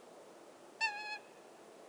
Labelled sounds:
Eurasian Coot (Fulica atra)
- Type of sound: nocturnal flight call
- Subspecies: atra
- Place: IJsselstein, IJsselstein, Utrecht, Netherlands
- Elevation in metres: 0
- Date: 2020-04-01 02:31